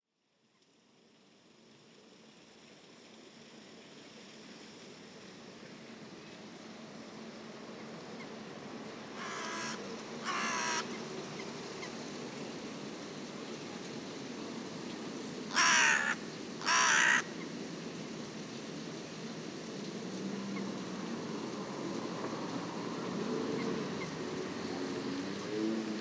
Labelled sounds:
Carrion Crow (Corvus corone)
- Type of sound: call
- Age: adult
- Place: Botanical Garden (near Nantes), Loire-Atlantique, Pays de la Loire, France
- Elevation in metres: 10
- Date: 2024-01-16 12:19